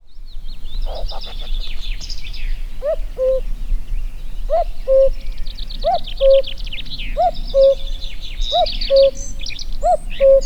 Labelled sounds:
Common Cuckoo (Cuculus canorus)
- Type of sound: song
- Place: Beddgelert, Gwynedd, Wales, United Kingdom
- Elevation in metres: 50
- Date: 2023-05-21 06:05